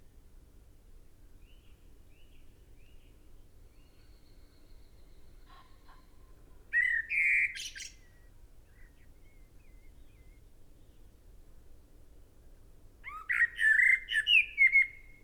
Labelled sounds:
Common Blackbird (Turdus merula)
- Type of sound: song